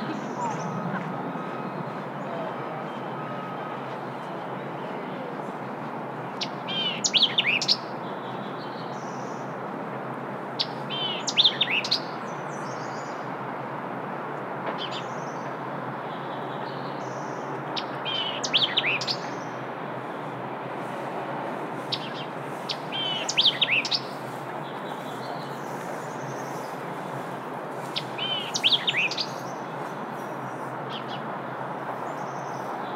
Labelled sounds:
White-eyed Vireo (Vireo griseus)
- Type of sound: song